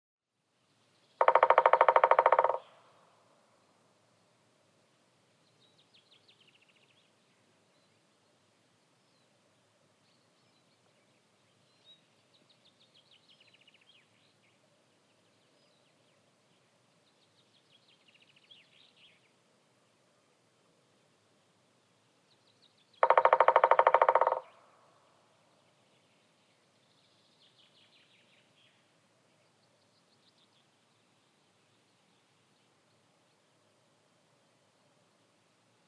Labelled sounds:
Eurasian Three-toed Woodpecker (Picoides tridactylus)
- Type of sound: drumming
- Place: Östervåla area, Uppland, Sweden
- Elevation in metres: 50
- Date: 2012-04-08 06:35